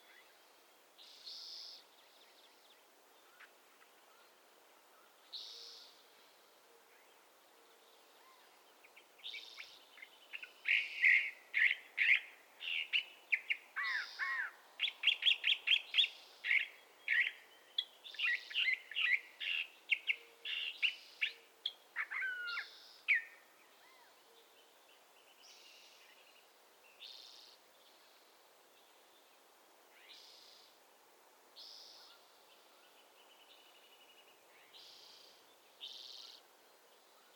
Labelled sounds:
California Thrasher (Toxostoma redivivum)
- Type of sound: song